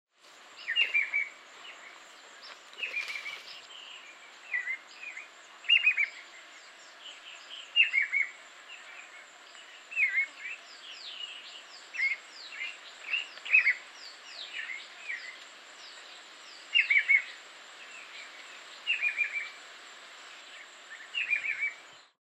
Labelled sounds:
Red-faced Mousebird (Urocolius indicus)
- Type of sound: call
- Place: Mutulanganga area, Southern province, Zambia
- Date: 2017-12-05 16:00